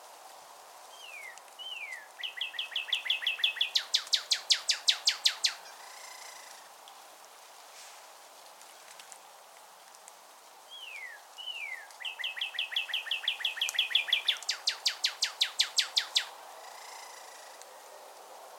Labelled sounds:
Northern Cardinal (Cardinalis cardinalis)
- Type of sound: song
- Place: Lamar Community College Woods, Prowers Co., Colorado, United States
- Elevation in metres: 1100
- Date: 2019-02-09 12:38
- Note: This is another cut from the bird in XC456485. As in that cut, note the four-part song: (1) "cheer!" notes, (2) "birdie!" notes, (3) "laser tag," (4) a mammal-like chatter